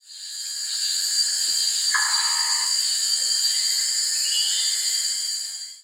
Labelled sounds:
Red-naped Trogon (Harpactes kasumba)
- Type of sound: call
- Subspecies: kasumba
- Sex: male
- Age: adult
- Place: Johor, Panti Forest Reserve, Bunker Trail, Malaysia
- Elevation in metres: 10
- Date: 2024-03-16 10:30